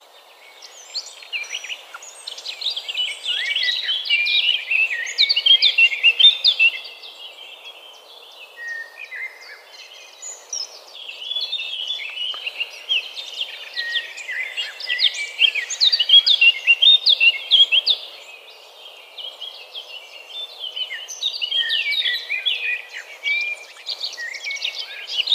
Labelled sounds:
Eurasian Blackcap (Sylvia atricapilla)
- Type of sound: song
- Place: Augsburg, Siebentischwald, Alte Schiessheide, Germany
- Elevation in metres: 500
- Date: 2014-05-10 07:30
- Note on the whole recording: on a little heath in mixed forest